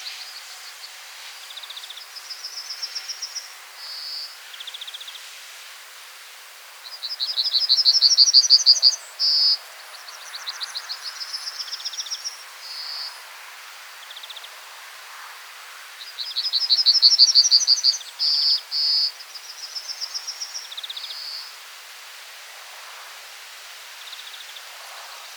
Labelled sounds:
Yellowhammer (Emberiza citrinella)
- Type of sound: song